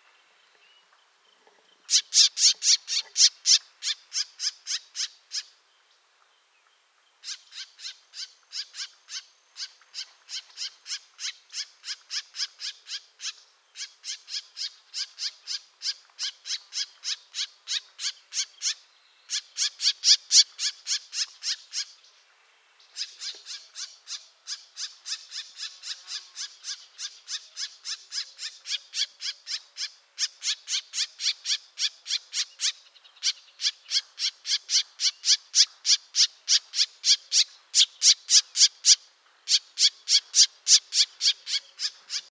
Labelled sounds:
House Wren (Troglodytes aedon)
- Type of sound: call